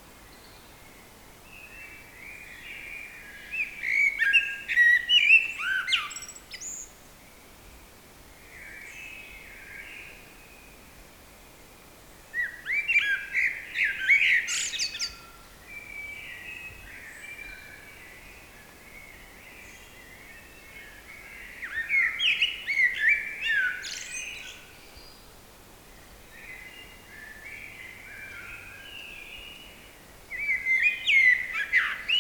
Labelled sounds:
Common Blackbird (Turdus merula)
- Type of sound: song